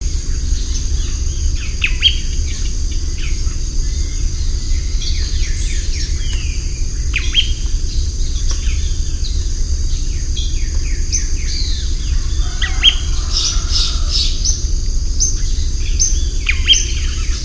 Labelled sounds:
Brownish Elaenia (Elaenia pelzelni)
- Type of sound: Song
- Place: Ilha Marchantaria, south of Manaus, Brazil
- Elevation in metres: 50
- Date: 2006-02-23 06:45
- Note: Cecropia specialist, white water islands in Solimoes river